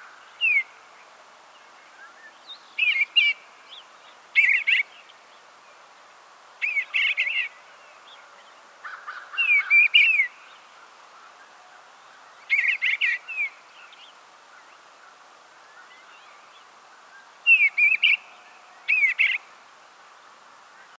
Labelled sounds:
Eastern Bluebird (Sialia sialis)
- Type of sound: song